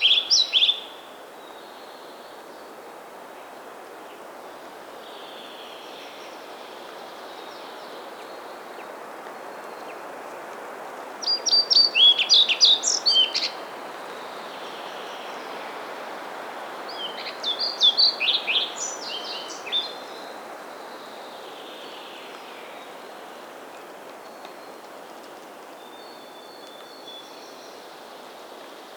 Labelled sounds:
European Pied Flycatcher (Ficedula hypoleuca)
- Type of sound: song